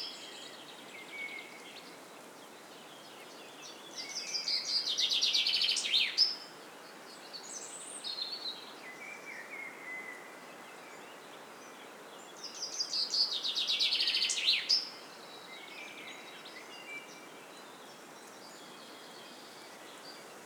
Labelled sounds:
Common Chaffinch (Fringilla coelebs)
- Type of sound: song